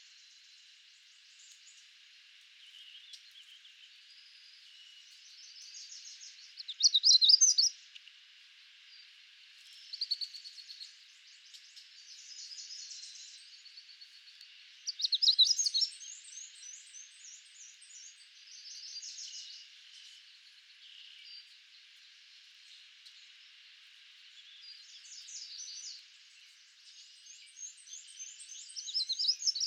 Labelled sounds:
Magnolia Warbler (Setophaga magnolia)
- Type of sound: song